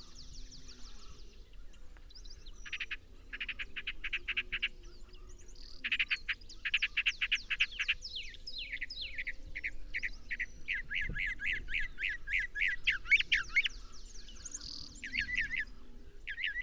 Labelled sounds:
Northern Mockingbird (Mimus polyglottos)
- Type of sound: song